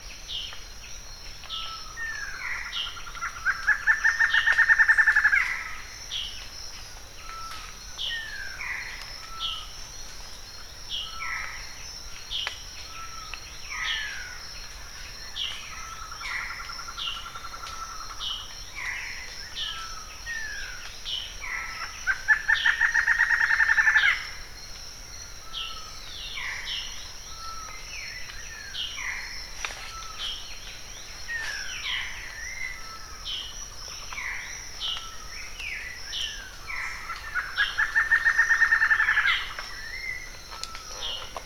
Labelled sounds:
Chestnut-backed Antshrike (Thamnophilus palliatus)
- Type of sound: song
- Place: Rio Cristalino Jungle Lodge, Mato Grosso, Brazil
- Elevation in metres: 200
- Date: 2005-07-22 07:45
- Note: ID certainty 100%. (Archiv. tape 372 side B track 47 seq. A)